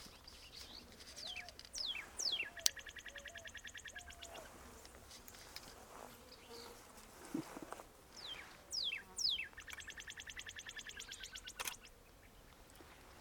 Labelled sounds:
Northern Cardinal (Cardinalis cardinalis)
- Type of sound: song
- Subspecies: superbus
- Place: Chino Canyon, Santa Cruz County, Arizona, United States
- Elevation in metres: 1100
- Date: 2016-04-27 08:30